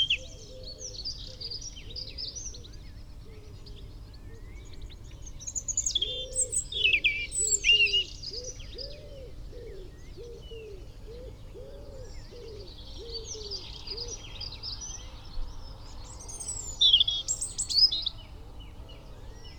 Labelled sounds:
European Robin (Erithacus rubecula)
- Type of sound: song